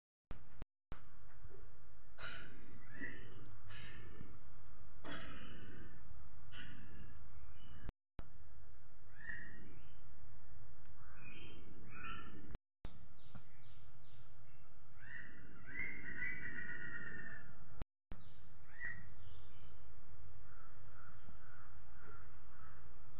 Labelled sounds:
Malabar Grey Hornbill (Ocyceros griseus)
- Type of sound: call, song
- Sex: male
- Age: adult
- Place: Payyavoor, Kannur, Kerala, India
- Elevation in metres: 50
- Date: 2022-10-07 07:30
- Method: in the hand